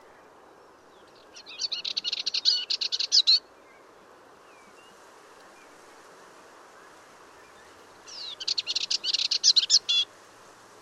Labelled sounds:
Sardinian Warbler (Curruca melanocephala)
- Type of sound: song